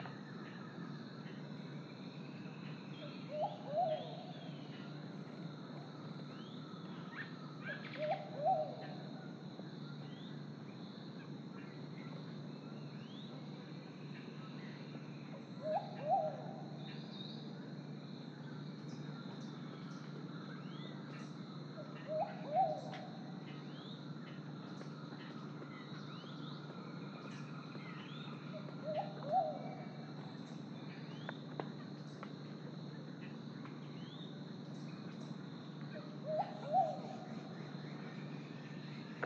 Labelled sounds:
Plumbeous Pigeon (Patagioenas plumbea)
- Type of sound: song
- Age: adult
- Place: Nueva Esperanza, Pando, BO, Bolivia
- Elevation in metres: 100
- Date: 2021-08-21 07:29